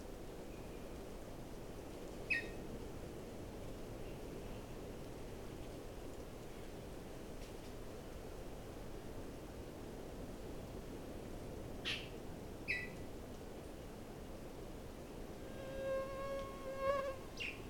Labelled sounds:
Cook Reed Warbler (Acrocephalus kerearako)
- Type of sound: call, song
- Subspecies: kerearako
- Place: Mangaia, Puna Keia, New Zealand
- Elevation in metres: 50
- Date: 2017-03-13 11:00
- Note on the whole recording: Common denizen in a variety of habitats, this individual was my first encounter: this one on the interior plateau in thick forest. (same individual)